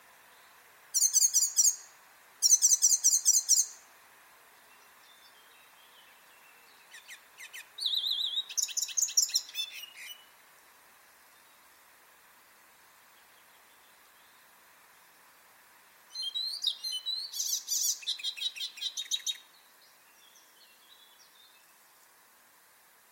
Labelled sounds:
Icterine Warbler (Hippolais icterina)
- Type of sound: song